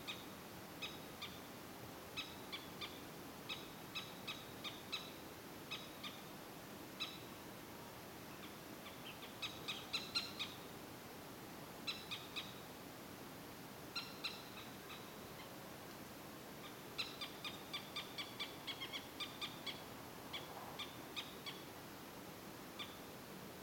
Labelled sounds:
Little Owl (Athene noctua)
- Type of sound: call
- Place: Camp de Túria (near Náquera), Valencia, Comunidad Valenciana, Spain
- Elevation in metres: 200
- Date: 2020-10-31 04:00